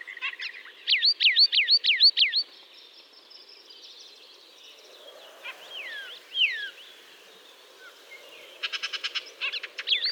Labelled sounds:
Bullock's Oriole (Icterus bullockii)